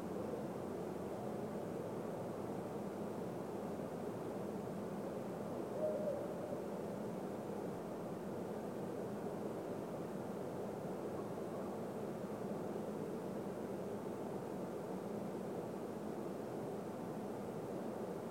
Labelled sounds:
Himalayan Owl (Strix nivicolum)
- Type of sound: song